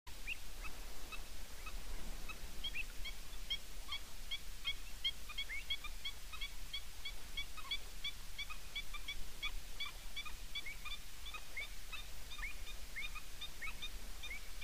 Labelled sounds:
Black-winged Stilt (Himantopus himantopus)
- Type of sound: call
- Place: salinas de bonanza, sanlúcar de barrameda, cádiz, andalucía, Spain
- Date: 2016-08-07